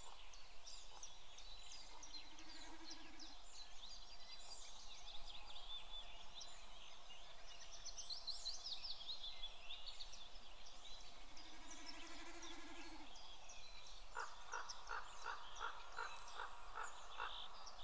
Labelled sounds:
Northern Raven (Corvus corax)